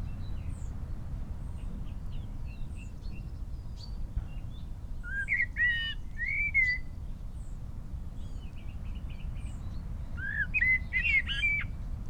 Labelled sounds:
Common Blackbird (Turdus merula)
- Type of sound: song